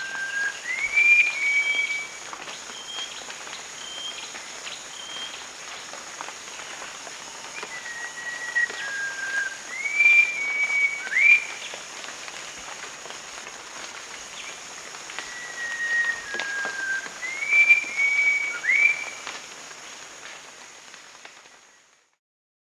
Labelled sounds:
Rufous-crowned Babbler (Malacopteron magnum)
- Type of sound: song